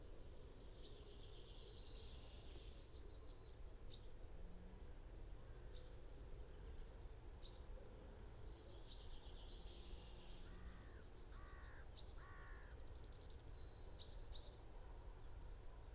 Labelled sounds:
Yellowhammer (Emberiza citrinella)
- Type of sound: call, song
- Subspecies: citrinella
- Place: Ryedale District (near Helperthorpe), North Yorkshire, England, United Kingdom
- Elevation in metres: 80
- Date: 2022-03-16 08:06